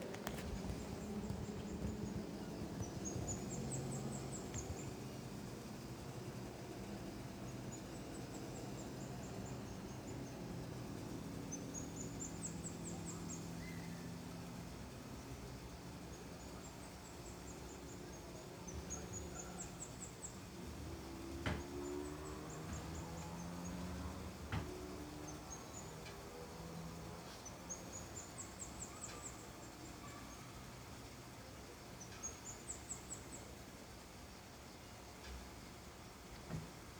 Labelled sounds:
Plain Flowerpecker (Dicaeum minullum)
- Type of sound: call
- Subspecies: uchidai
- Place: Yuchi Township, Nantou County, Taiwan Province, Taiwan
- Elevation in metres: 800
- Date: 2019-05-12 10:30
- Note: 無後製 棲地:日月潭邊的樹林,於樹冠層鳴叫